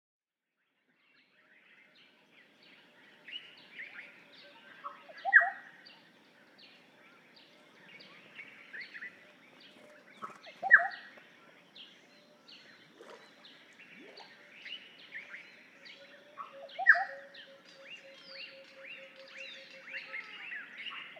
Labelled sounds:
Black-headed Oriole (Oriolus larvatus)
- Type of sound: song
- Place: Kafue National Park, Zambia
- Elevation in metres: 1100
- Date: 2023-08-27 08:30